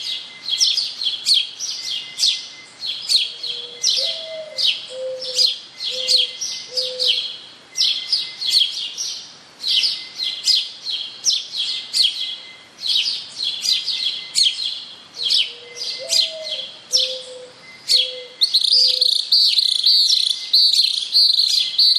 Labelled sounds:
Mourning Dove (Zenaida macroura)
- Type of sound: song